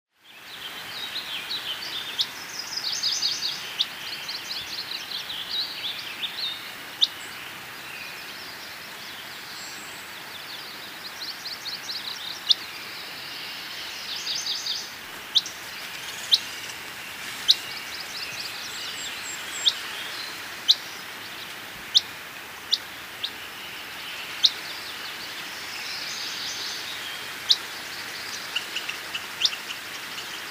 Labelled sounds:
American Dusky Flycatcher (Empidonax oberholseri)
- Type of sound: call
- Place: Grand Teton National Park, Death Canyon Trail, Teton County, Wyoming, United States
- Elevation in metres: 2200
- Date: 2015-06-01 08:43